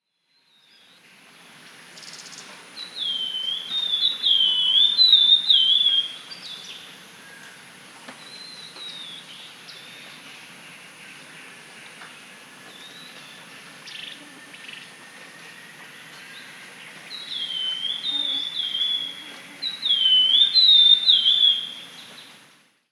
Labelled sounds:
Grey-headed Babbler (Stachyris poliocephala)
- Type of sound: song
- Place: Trail to Krung Ching Waterfall, Khao Luang National Park, Thailand
- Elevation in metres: 300
- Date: 2016-04-20 07:00